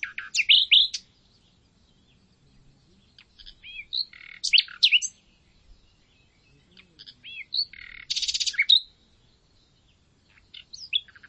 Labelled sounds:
Common Nightingale (Luscinia megarhynchos)
- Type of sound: song